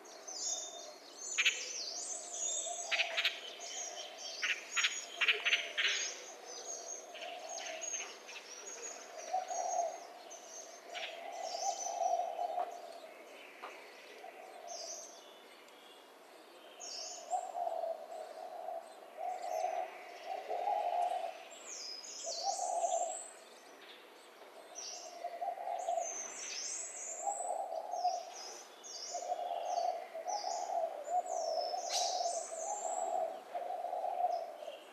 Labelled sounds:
Yellow-browed Warbler (Phylloscopus inornatus)